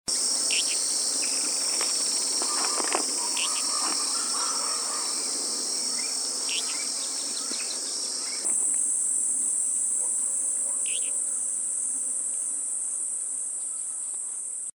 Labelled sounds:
Pied Water Tyrant (Fluvicola pica)
- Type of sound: song
- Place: Hato Pinero, Laguna Grande, Cojedes, Venezuela
- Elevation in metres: 80
- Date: 2008-01-28 07:55
- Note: Natural song from a bird in a shrub amid water hyacinth at edge of lake. Stalled flight displays seen, but not connected with the song